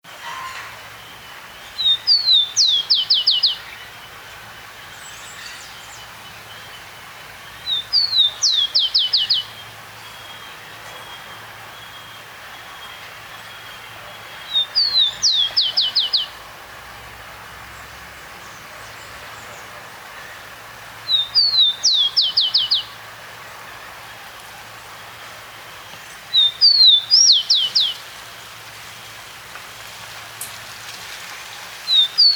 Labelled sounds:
Rufous-collared Sparrow (Zonotrichia capensis)
- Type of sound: song
- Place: Floresta Amazonica Hotel, Alta Floresta, MT, Brazil
- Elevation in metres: 280
- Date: 2018-10-26 08:00
- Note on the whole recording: Likely same individual as XC440382 as it was singing from exact same spot the following day